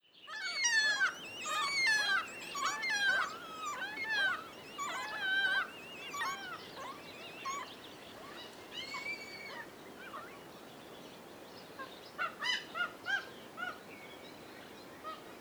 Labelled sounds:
Common Gull (Larus canus)
- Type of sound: alarm call, call
- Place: Matsalu National Park, Ridala Parish, Läänemaa, Estonia
- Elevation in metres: 0
- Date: 2021-05-18 10:00
- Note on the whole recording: Cackling and other calls at a nest site. HPF NR